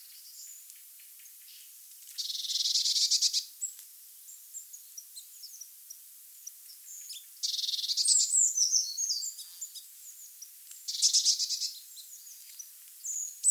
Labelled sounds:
Eurasian Blue Tit (Cyanistes caeruleus)